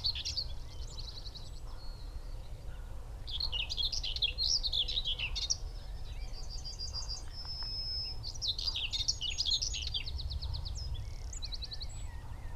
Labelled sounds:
Common Chiffchaff (Phylloscopus collybita)